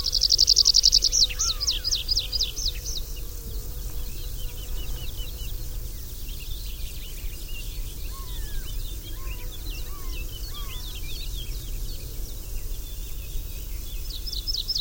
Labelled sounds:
Tree Pipit (Anthus trivialis)
- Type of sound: song